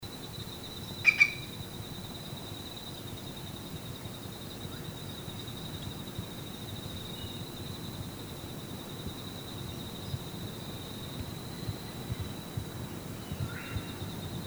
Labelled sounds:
White-tailed Jay (Cyanocorax mystacalis)
- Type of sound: call
- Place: Peru Lambayeque: El Tocto, Peru
- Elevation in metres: 200
- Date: 1987-05-24